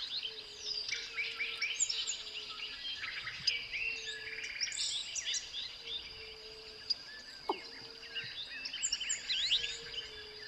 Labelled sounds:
Lesser Roadrunner (Geococcyx velox)
- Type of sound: call